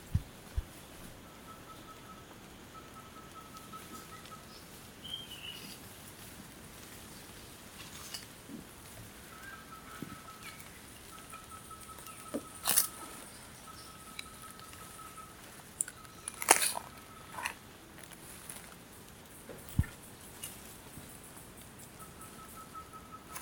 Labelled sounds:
Yellow-throated Tinkerbird (Pogoniulus subsulphureus)
- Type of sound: song
- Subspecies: flavimentum
- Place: Kibale (near Bigodi), Kamwenge, Western Region, Uganda
- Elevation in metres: 1200
- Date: 2023-07-02 09:30